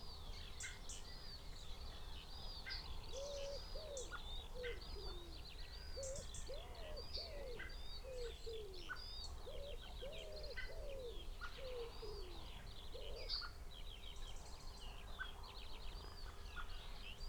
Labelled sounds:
Willow Warbler (Phylloscopus trochilus)